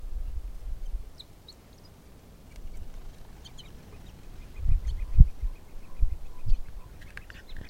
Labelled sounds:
Red Crossbill (Loxia curvirostra)
- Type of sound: call
- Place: C. M. Russel NWR auto tour, Phillips County, Montana, United States
- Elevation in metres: 900
- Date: 2016-04-09 08:00